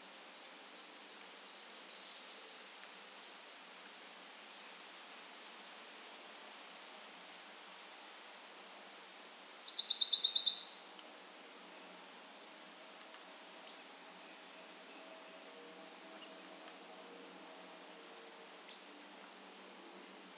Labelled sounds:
Cerulean Warbler (Setophaga cerulea)